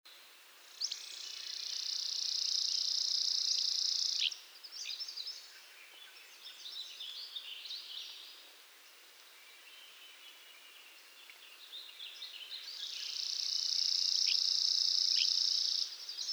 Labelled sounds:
Chipping Sparrow (Spizella passerina)
- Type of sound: song
- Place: Heather-Dina Provincial Park, near Mackenzie, British Columbia, Canada
- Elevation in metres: 700
- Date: 2014-06-21 06:14
- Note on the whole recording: interval shortened at 0:17